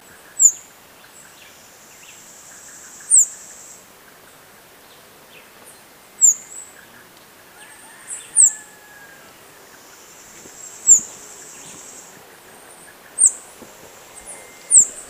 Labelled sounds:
Orangequit (Euneornis campestris)
- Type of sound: call
- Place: Silver Hill Gap, St. Andrew, Jamaica
- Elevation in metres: 1050
- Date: 2010-04-14 08:55